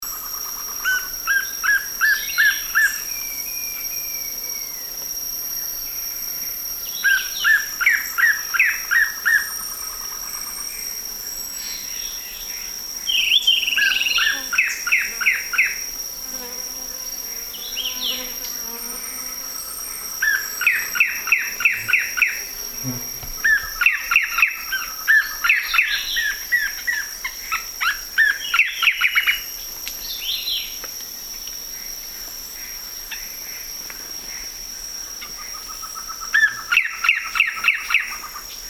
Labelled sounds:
Blackish Antbird (Cercomacroides nigrescens)
- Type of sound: song
- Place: Dekma, Santa Cruz, Bolivia
- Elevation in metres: 220
- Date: 2019-12-15 08:04
- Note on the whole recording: We thought first it were Blackish Antbirds but the song was atypical in our view. Later we saw our images and than we tended towards Black Antbird. However this species is usually more than 500 km more to the west